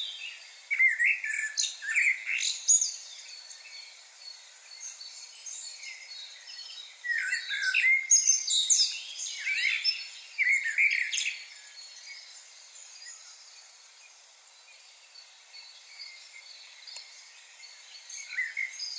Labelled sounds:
Common Blackbird (Turdus merula)
- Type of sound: song